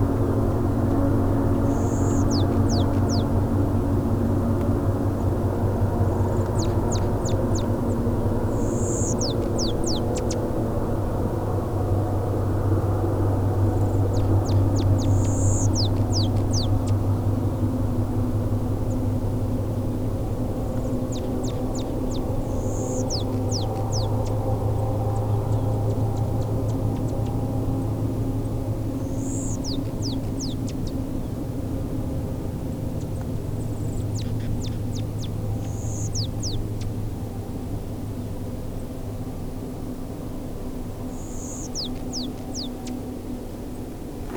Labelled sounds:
Ash-breasted Sierra Finch (Geospizopsis plebejus)
- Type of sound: song